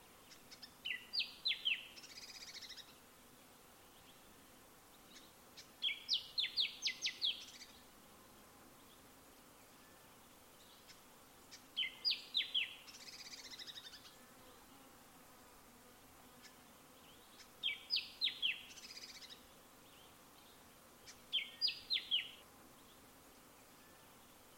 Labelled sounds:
Grey Sunbird (Cyanomitra veroxii)
- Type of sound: call